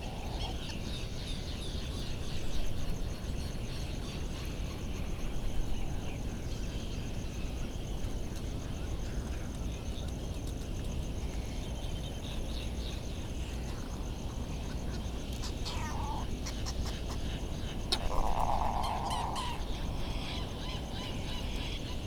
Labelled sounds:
Bonin Petrel (Pterodroma hypoleuca)